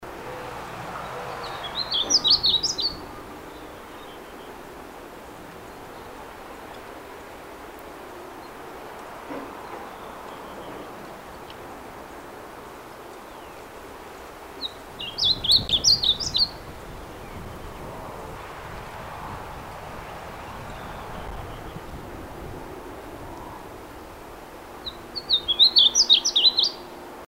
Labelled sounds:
Painted Bunting (Passerina ciris)
- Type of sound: song
- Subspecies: pallidior
- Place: Warbler Vista, Balcones Canyonlands NWR, Williamson County, Texas, United States
- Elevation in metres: 360
- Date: 2013-06-27 09:30
- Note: Female plumaged bird